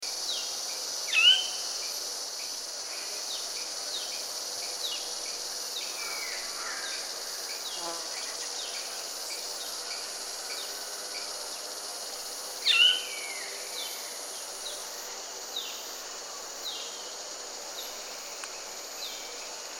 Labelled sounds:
Barred Cuckooshrike (Coracina lineata)
- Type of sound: call
- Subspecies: ombriosa
- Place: Isabel Island - 500m sw of Tiratonga village, Solomon Islands
- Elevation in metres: 480
- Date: 2015-09-22 15:46